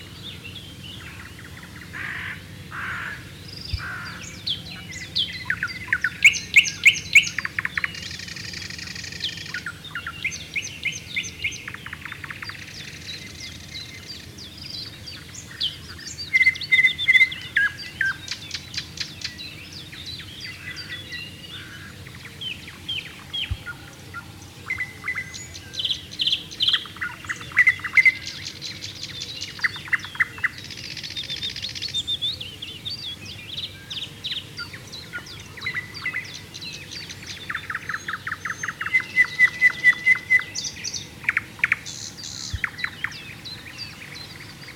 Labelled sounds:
Thrush Nightingale (Luscinia luscinia)
- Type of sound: song